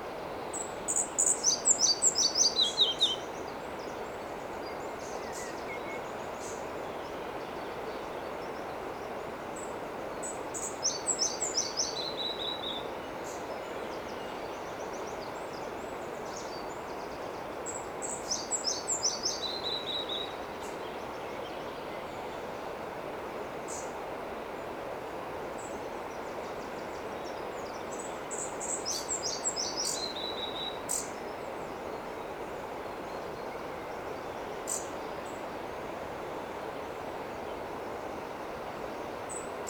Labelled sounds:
Red-breasted Flycatcher (Ficedula parva)
- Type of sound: song